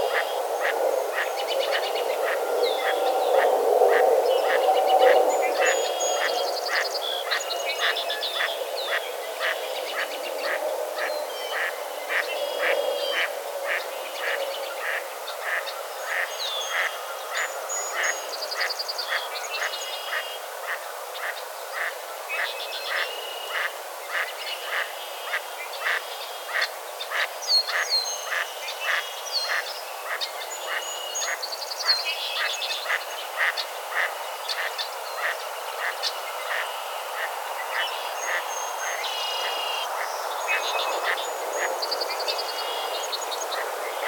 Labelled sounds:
Mallard (Anas platyrhynchos)
- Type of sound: call